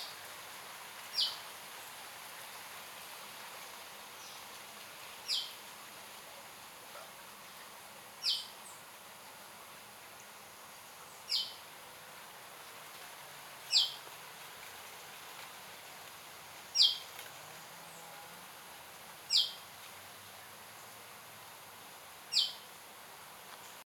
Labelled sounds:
White-chinned Thrush (Turdus aurantius)
- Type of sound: call